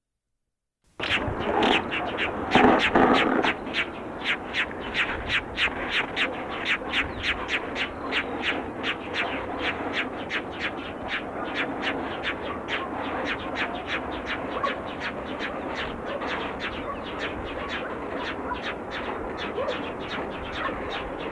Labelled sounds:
Apolinar's Wren (Cistothorus apolinari)
- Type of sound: call
- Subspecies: apolinari
- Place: Humedal de Tibanica, Bosa, Bogotá D.C., Colombia
- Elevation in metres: 2546
- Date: 2000-06-01